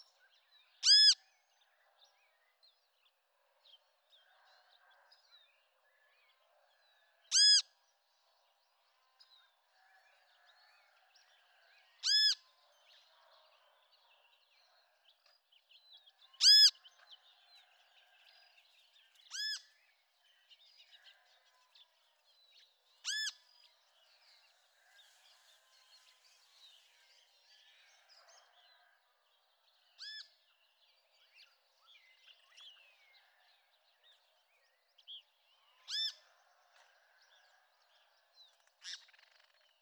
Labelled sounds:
Great Kiskadee (Pitangus sulphuratus)
- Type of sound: call
- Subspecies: derbianus
- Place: Oaxaca, San Augustin Etla, terreno de Golf, Mexico
- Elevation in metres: 1700
- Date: 2020-06-08 09:30